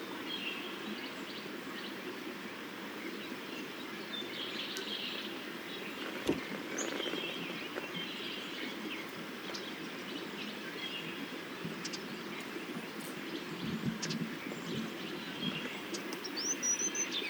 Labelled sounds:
Ruby-crowned Kinglet (Corthylio calendula)
- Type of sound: song